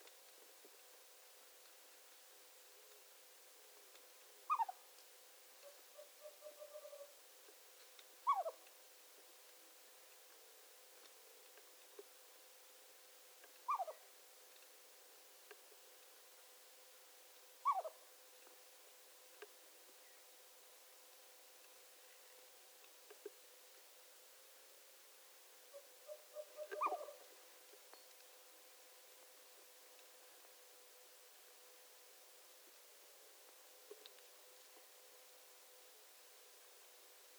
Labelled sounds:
Western Screech Owl (Megascops kennicottii)